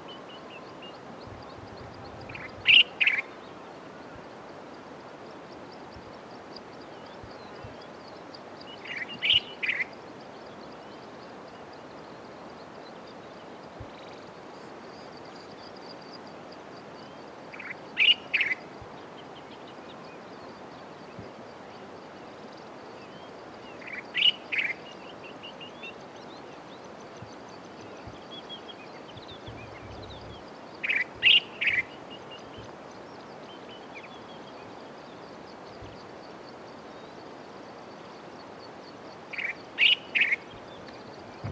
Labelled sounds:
Cape Bulbul (Pycnonotus capensis)
- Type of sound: song